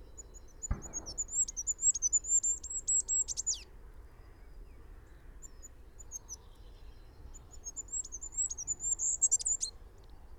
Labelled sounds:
Goldcrest (Regulus regulus)
- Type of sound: song